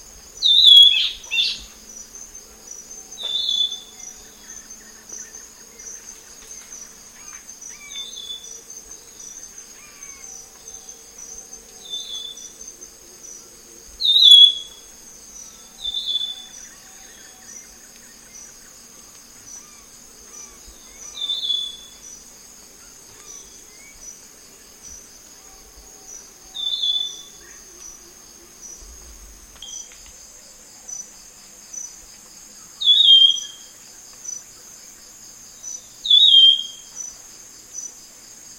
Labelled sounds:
Bornean Black-capped Babbler (Pellorneum capistratoides)
- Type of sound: song